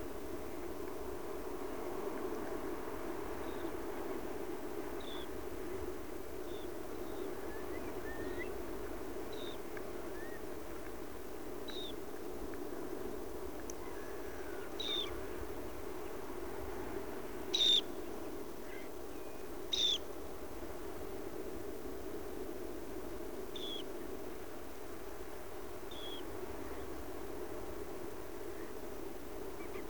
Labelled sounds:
Dunlin (Calidris alpina)
- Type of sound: call, flight call
- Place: Tacumshin Lake (East End), County Wexford, Ireland
- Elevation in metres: 0
- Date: 2023-09-03 01:00